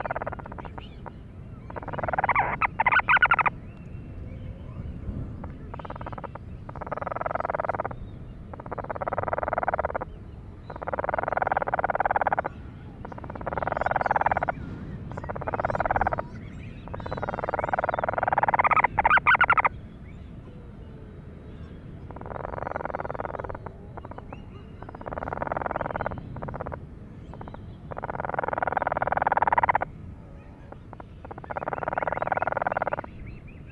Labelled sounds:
Cape Verde Storm Petrel (Hydrobates jabejabe)
- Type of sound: song
- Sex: male
- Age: adult
- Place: Higher ground in the northeastern part of Raso, Cape Verde
- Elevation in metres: 60
- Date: 2007-03-23 00:18
- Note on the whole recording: Purring calls of a male in its burrow, each ending with a chatter. Cycles of 16, 17 and 67 seconds. Sound Approach 070323.MR.001802